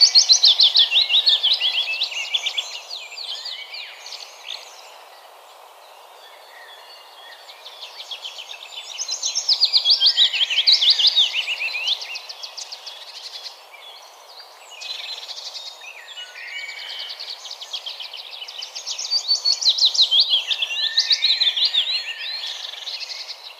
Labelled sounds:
Willow Warbler (Phylloscopus trochilus)
- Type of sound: song